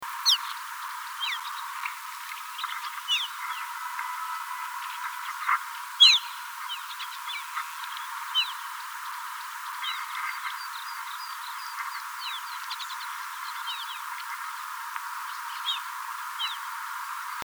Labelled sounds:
Grandala (Grandala coelicolor)
- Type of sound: call
- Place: Balang Shan Pass, Sichuan, China
- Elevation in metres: 4000
- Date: 2012-06-02 11:00
- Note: Several birds calling from a dispersed flock of about 20 individuals